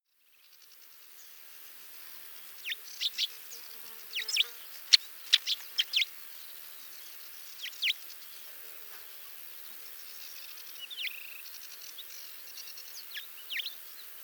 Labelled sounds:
Eurasian Tree Sparrow (Passer montanus)
- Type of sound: call
- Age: adult
- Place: Karcag, Karcag District, Jász-Nagykun-Szolnok, Hungary
- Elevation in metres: 80
- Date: 2021-07-03 11:07